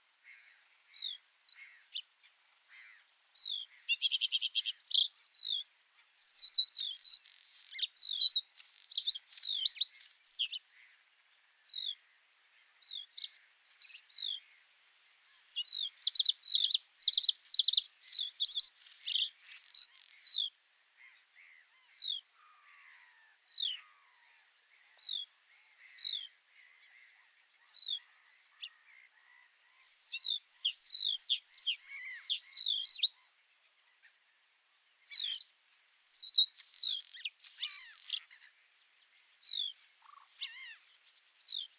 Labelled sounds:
Bluethroat (Luscinia svecica)
- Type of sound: song